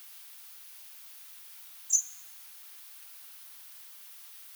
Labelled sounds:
European Robin (Erithacus rubecula)
- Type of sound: nocturnal flight call
- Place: Châlons-en-Champagne, Marne, Grand Est, France
- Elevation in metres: 80
- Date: 2020-09-05 02:30